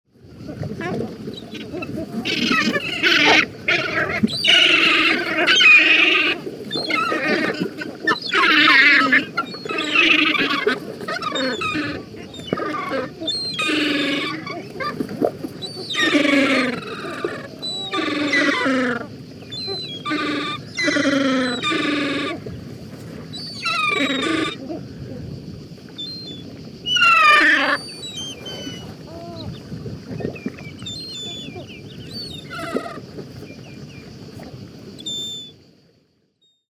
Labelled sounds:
Yellow-legged Gull (Larus michahellis)
- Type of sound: call, flight call
- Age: juvenile
- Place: Općina Pag, Zadarska županija, Croatia
- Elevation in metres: 110
- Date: 2021-08-18 10:00